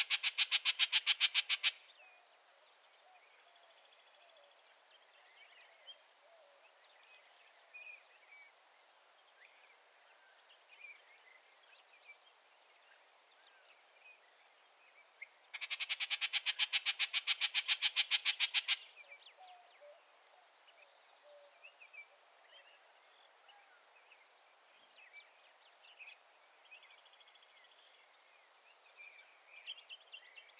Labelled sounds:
Bullock's Oriole (Icterus bullockii)